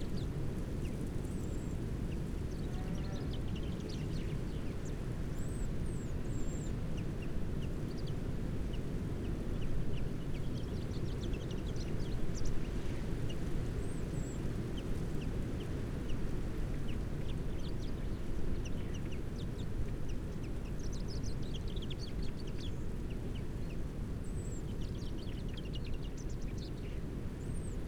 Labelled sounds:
Common Chaffinch (Fringilla coelebs)
- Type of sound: call